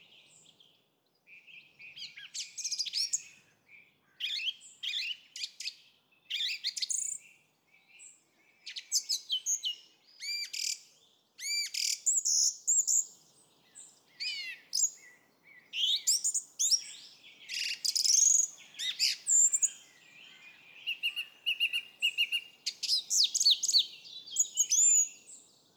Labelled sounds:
Song Thrush (Turdus philomelos)
- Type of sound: song
- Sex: male
- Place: Südfriedhof, Leipzig, Sachsen, Germany
- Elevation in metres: 140
- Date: 2022-06-13 20:00
- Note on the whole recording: Recorded at a park like cemetery from short distance, Turdus philomelos sitting in the tree